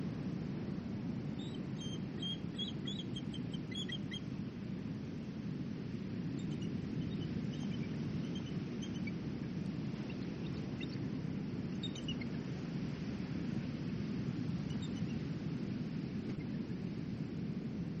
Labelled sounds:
Bald Eagle (Haliaeetus leucocephalus)
- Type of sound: call
- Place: Katmai Bay, Alaska, United States
- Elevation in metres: 1
- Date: 2016-08-06